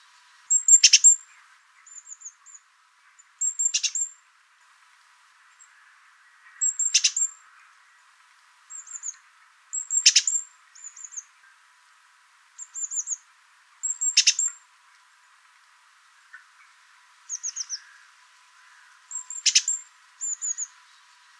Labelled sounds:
Great Tit (Parus major)
- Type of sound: call
- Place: Lago di Perotto, Magliano in Toscana, Grosseto, Italy
- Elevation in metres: 80
- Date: 2011-02-05 18:00